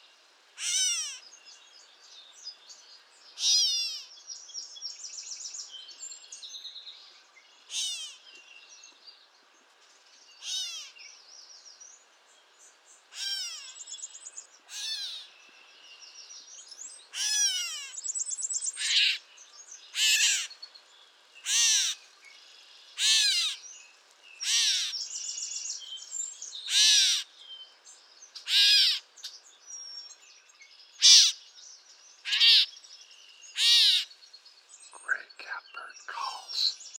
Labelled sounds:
Grey Catbird (Dumetella carolinensis)
- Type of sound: call